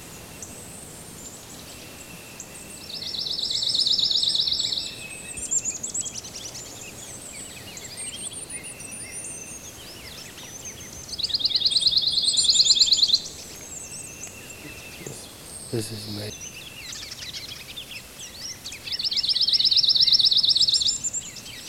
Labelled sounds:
Pine Warbler (Setophaga pinus)
- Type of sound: song